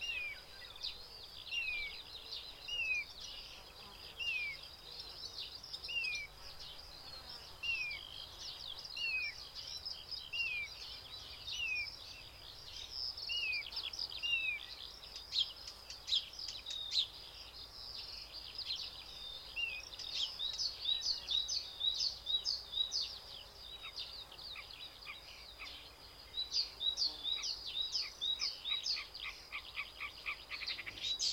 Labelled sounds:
Marsh Warbler (Acrocephalus palustris)
- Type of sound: song